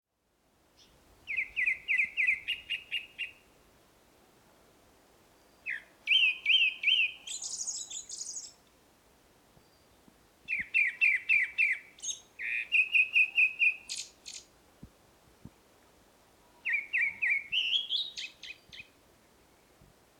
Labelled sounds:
Grey-backed Thrush (Turdus hortulorum)
- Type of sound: song
- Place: Muraviovka Park, Russian Federation
- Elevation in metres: 120
- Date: 2016-05-17 20:30